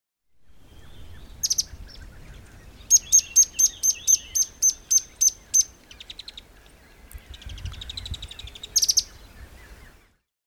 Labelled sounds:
White-crested Tyrannulet (Serpophaga subcristata)
- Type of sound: song
- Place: Caetité, Bahia., Brazil
- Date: 2010-11-26 10:10